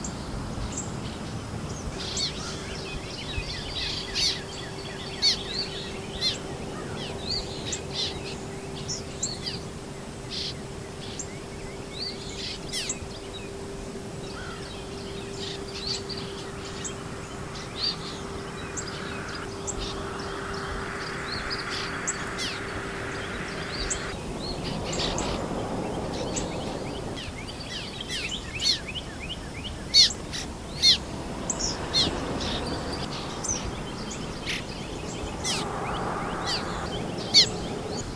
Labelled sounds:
American Cliff Swallow (Petrochelidon pyrrhonota)
- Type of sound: call